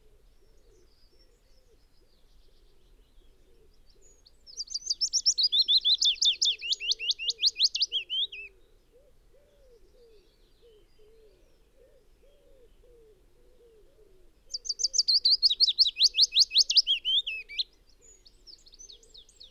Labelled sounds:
Willow Warbler (Phylloscopus trochilus)
- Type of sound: song